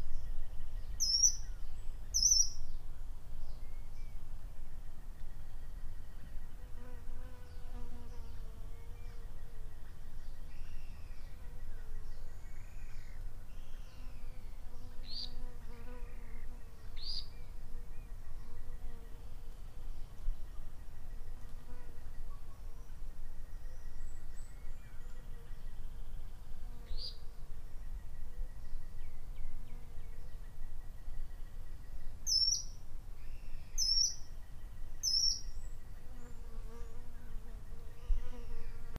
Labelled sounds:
Ochre-lored Flatbill (Tolmomyias flaviventris)
- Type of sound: song